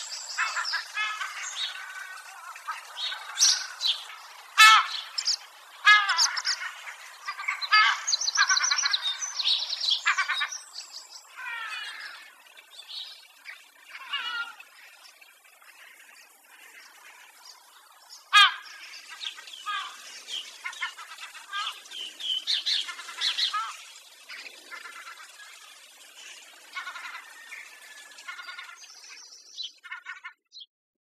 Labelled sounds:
Lesser Black-backed Gull (Larus fuscus)